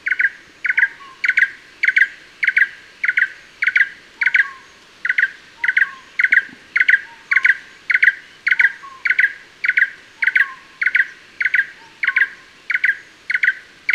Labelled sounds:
Blue-eared Barbet (Psilopogon duvaucelii)
- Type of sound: song